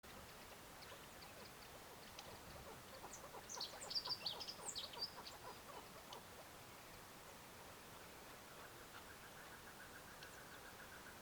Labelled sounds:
Chukar Partridge (Alectoris chukar)
- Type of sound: call
- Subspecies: kurdestanica
- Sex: female
- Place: Lerik, Ardabil Province, Azerbaijan
- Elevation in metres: 2200
- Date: 2019-04-08 05:00